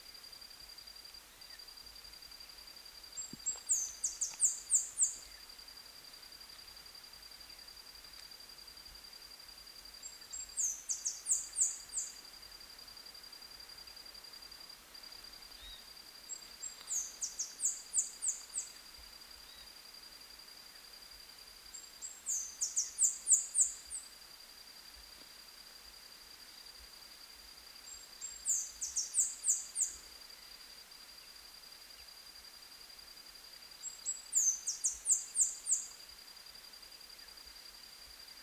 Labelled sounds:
Saffron-billed Sparrow (Arremon flavirostris)
- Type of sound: song
- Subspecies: polionotus
- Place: Santiago de Chiquitos, Provincia de Chiquitos, Departamento de Santa Cruz, Bolivia
- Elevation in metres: 700
- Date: 2022-07-13 07:22